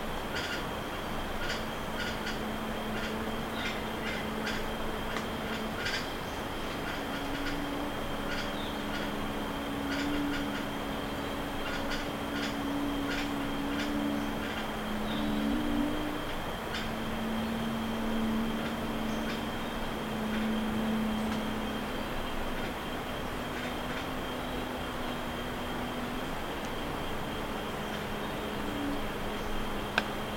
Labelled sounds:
Gorgeted Wood Quail (Odontophorus strophium)
- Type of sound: call